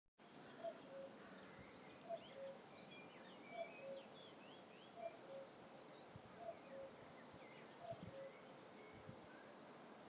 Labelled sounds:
Common Cuckoo (Cuculus canorus)
- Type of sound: song
- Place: Levico Terme, Provincia di Trento, Trentino-Alto Adige, Italy
- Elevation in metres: 468
- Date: 2015-05-20 08:45
- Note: Recorded by Carlo Chierici using the ChirpOMatic iPhone app